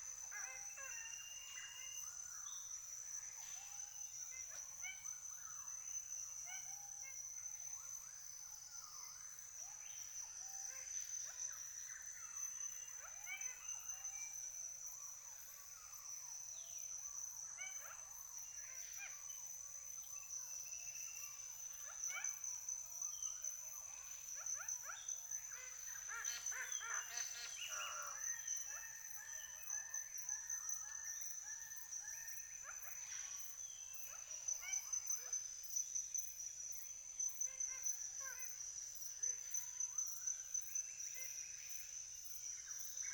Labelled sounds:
Red Bird-of-paradise (Paradisaea rubra)
- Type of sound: song